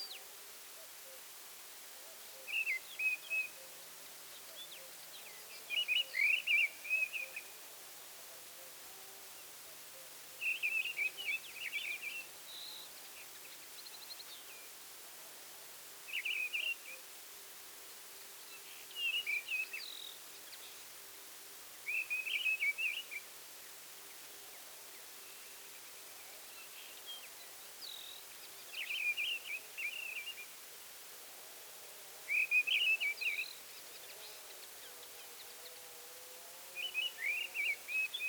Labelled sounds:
Mistle Thrush (Turdus viscivorus)